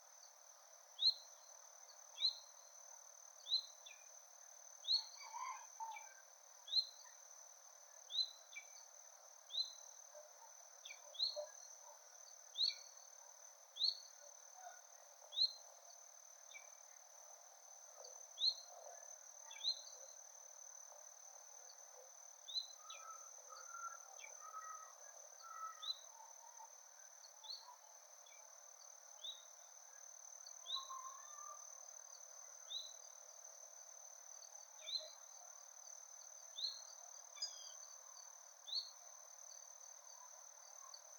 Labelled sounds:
La Sagra's Flycatcher (Myiarchus sagrae)
- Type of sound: call
- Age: adult
- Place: Canteras Margarita, Cotorro, Cuba
- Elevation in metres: 120
- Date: 2021-03-05 17:56